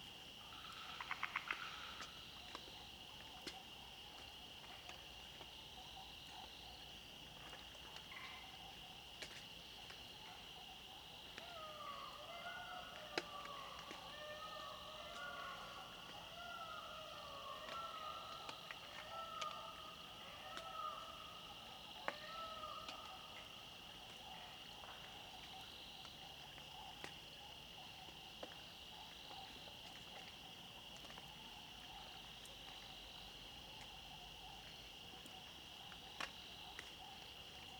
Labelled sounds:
Indian Peafowl (Pavo cristatus)
- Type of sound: song